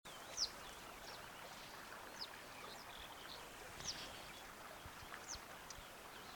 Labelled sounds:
Citrine Wagtail (Motacilla citreola)
- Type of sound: flight call
- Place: Kyzylkol Lake, Kazakhstan
- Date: 2009-05-06 10:00